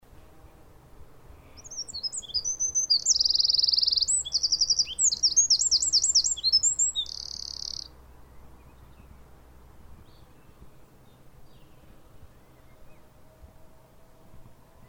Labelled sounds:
Eurasian Wren (Troglodytes troglodytes)
- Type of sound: song
- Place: Spain Port del Bruc, Anoia, Catalonia, Spain
- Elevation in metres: 700
- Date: 2010-04-19 11:13